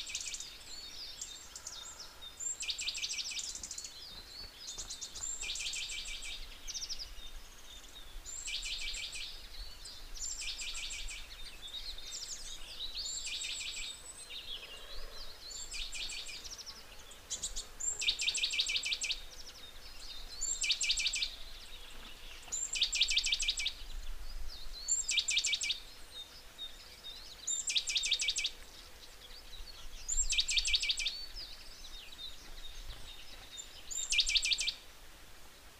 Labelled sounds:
Great Tit (Parus major)
- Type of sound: call